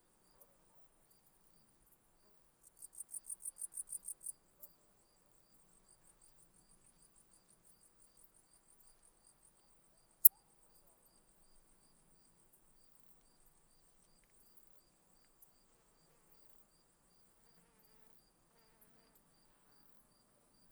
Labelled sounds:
Ornate Bright Bush-cricket (Poecilimon ornatus)
- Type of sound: calling song